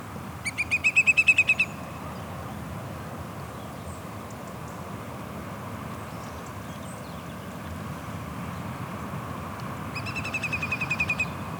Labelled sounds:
Eurasian Whimbrel (Numenius phaeopus)
- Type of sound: alarm call
- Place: Vila Nova de Cacela (near Tavira), Vila Real de Santo António, Faro, Portugal
- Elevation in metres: 0
- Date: 2018-11-06 17:15